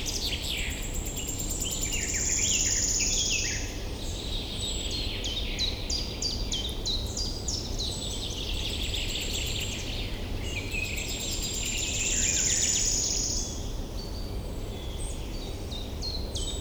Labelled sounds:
Wood Warbler (Phylloscopus sibilatrix)
- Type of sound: song